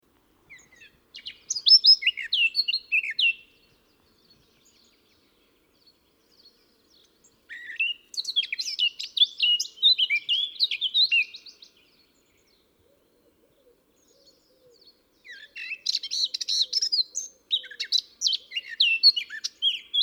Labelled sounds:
Eurasian Blackcap (Sylvia atricapilla)
- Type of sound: song
- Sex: male
- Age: adult
- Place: Stange, Hedmark, Norway
- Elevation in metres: 150
- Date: 2020-05-07 15:11